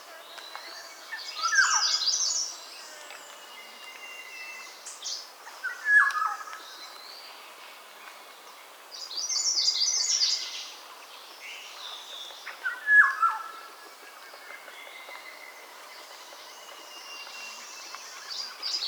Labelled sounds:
Maroon Oriole (Oriolus traillii)
- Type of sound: song